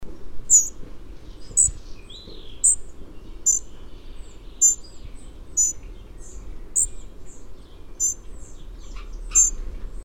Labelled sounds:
Spotted Flycatcher (Muscicapa striata)
- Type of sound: song
- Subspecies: striata
- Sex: male
- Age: adult
- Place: Cadero - Strada Provinciale 5 (fronte ch (near Cadero), Provincia di Varese, Lombardia, Italy
- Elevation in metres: 600
- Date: 2016-05-25 07:30